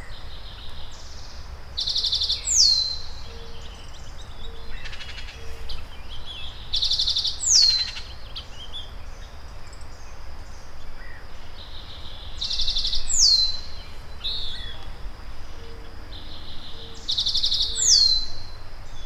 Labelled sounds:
Spotted Towhee (Pipilo maculatus)
- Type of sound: song